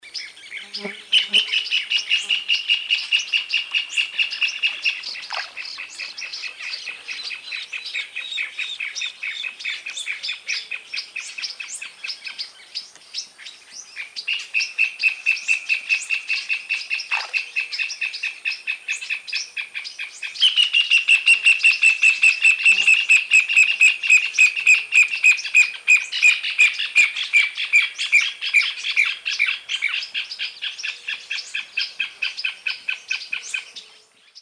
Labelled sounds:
Pale-legged Hornero (Furnarius leucopus)
- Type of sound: duet, song
- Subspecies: assimilis
- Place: Transpantaneira south of Pixaim, MT, Brazil
- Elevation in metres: 110
- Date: 2000-09-18 14:25
- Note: Pixaim. Natural duet by a pair of birds on the opposite bank of the Rio Pixaim